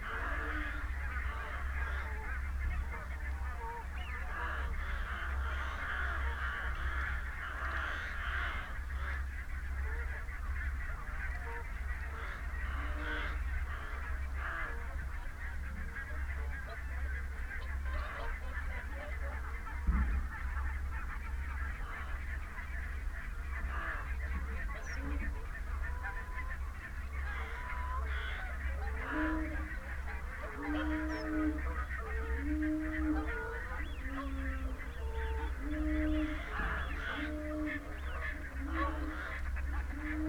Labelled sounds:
Rook (Corvus frugilegus)